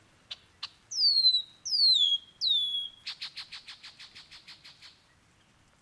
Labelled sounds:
Red-winged Blackbird (Agelaius phoeniceus)
- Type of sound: call
- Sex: male
- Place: Saint-Louis-de-Gonzague, Beauharnois-Salaberry Regional County Municipality, Quebec, Canada
- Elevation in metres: 40
- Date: 2014-04-20 16:36
- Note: Recorded with Sennheiser ME66/K6 and Olympus LS-14. Modifications: HPF800